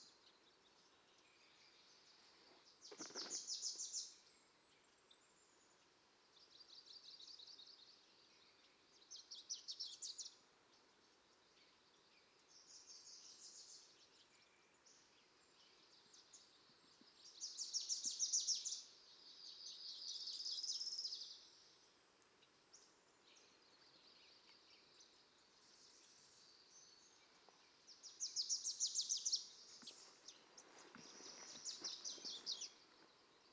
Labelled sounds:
Wilson's Warbler (Cardellina pusilla)
- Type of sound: song